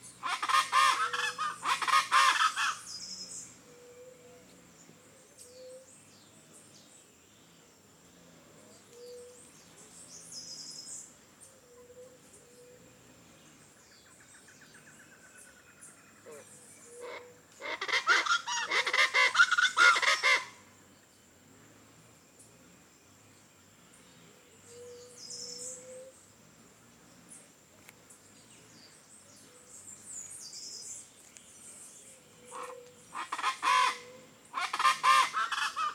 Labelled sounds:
Rufous-vented Chachalaca (Ortalis ruficauda)
- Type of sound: call